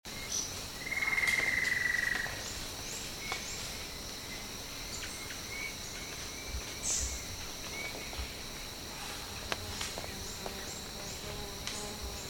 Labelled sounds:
Spot-backed Antwren (Herpsilochmus dorsimaculatus)